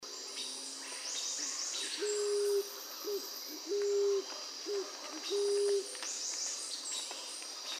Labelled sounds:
Scaled Pigeon (Patagioenas speciosa)
- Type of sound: song
- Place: Coralie, Roura, Cayenne, French Guiana
- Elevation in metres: 20
- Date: 2012-08-28 07:13